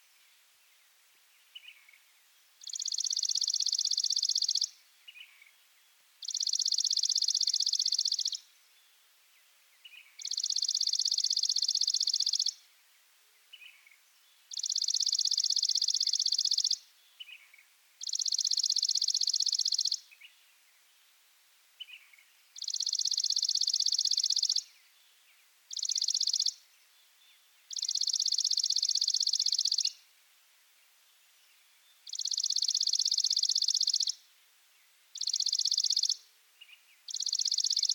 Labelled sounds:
Chipping Sparrow (Spizella passerina)
- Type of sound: song